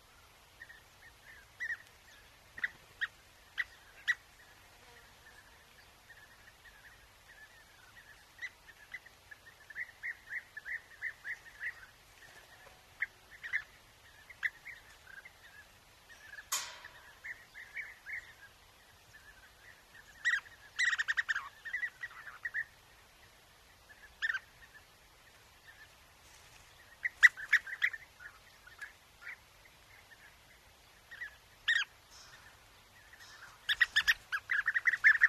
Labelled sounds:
European Bee-eater (Merops apiaster)